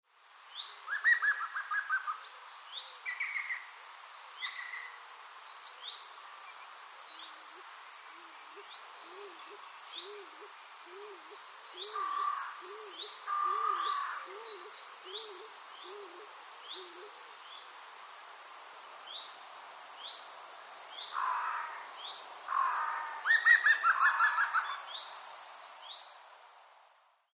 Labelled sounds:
European Green Woodpecker (Picus viridis)
- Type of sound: call
- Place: Boerderij Meijendel eo, Meijendel, Wassenaar, ZH, Netherlands
- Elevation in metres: 3
- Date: 2011-07-20 06:50